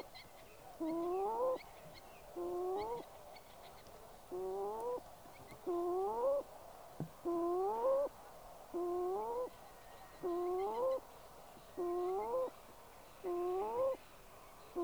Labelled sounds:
Common Diving Petrel (Pelecanoides urinatrix)
- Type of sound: song